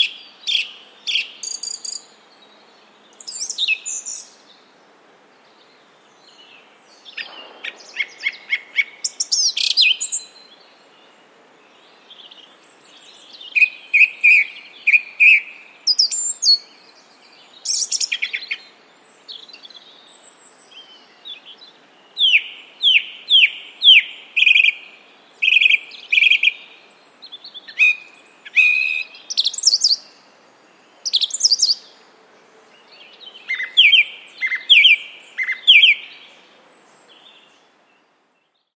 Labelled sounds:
Song Thrush (Turdus philomelos)
- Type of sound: song